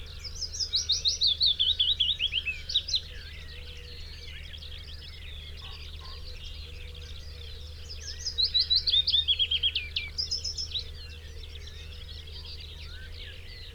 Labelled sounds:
Willow Warbler (Phylloscopus trochilus)
- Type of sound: song